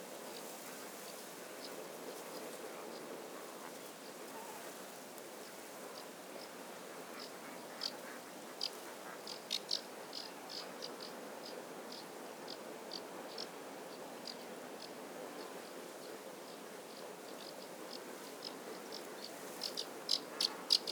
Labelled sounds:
Rock Martin (Ptyonoprogne fuligula)
- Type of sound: flight call